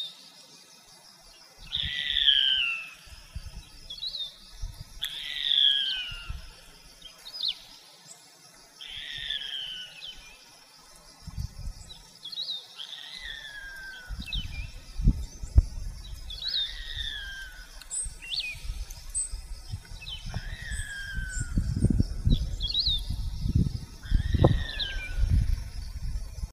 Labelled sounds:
Ocellated Crake (Micropygia schomburgkii)
- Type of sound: call